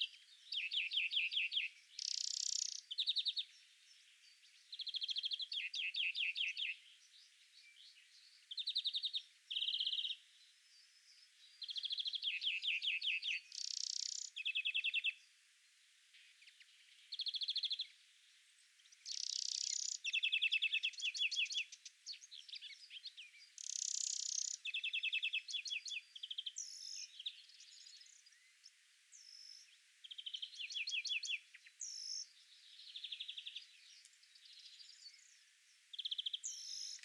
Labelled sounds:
European Greenfinch (Chloris chloris)
- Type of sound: song